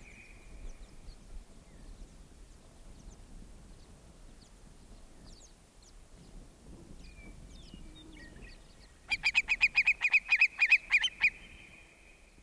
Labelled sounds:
Long-billed Curlew (Numenius americanus)
- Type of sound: call